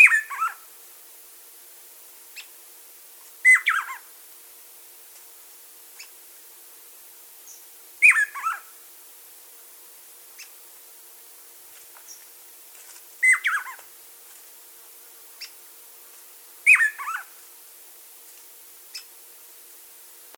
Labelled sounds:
Rosy Thrush-tanager (Rhodinocichla rosea)